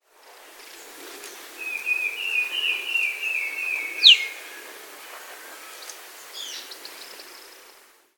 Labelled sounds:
Rufous-browed Peppershrike (Cyclarhis gujanensis)
- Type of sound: call
- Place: Agua Zarca, San Luis Potosi, Mexico
- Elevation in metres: 1500
- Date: 2005-12-31 12:00